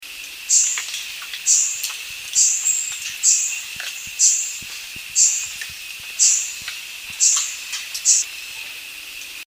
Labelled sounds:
Venezuelan Sylph (Aglaiocercus berlepschi)
- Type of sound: call
- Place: Cerro Negro, Monagas, Venezuela
- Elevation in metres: 1700
- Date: 2009-03-16